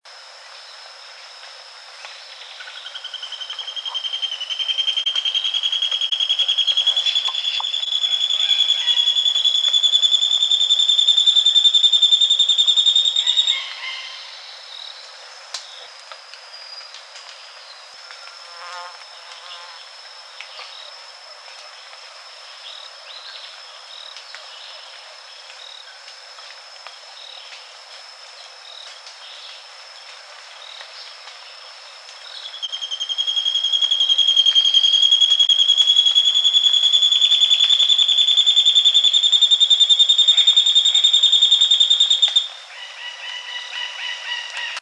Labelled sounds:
Black-cheeked Gnateater (Conopophaga melanops)
- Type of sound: song
- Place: Reserva Sooretama, Espirito Santo, Brazil
- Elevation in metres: 80
- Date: 2004-09-10 00:00